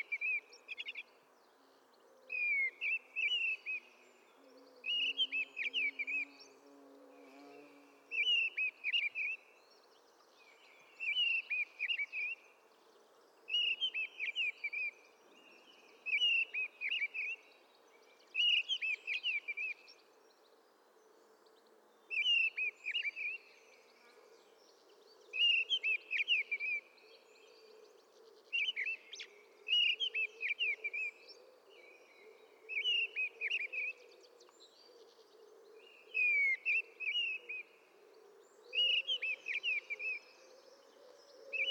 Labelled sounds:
Mistle Thrush (Turdus viscivorus)
- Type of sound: song